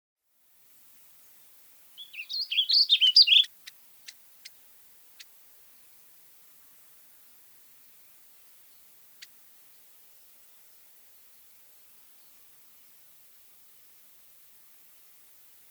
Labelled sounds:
Warbling Vireo (Vireo gilvus)
- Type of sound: call, song
- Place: Ellis Rd, Amador County, California, United States
- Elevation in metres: 1900
- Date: 2022-05-18 07:46
- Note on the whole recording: two, one singing and the other calling